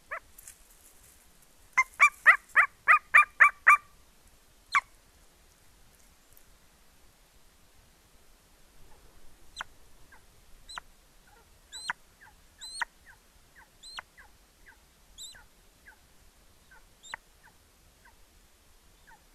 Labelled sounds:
Golden Eagle (Aquila chrysaetos)
- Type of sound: call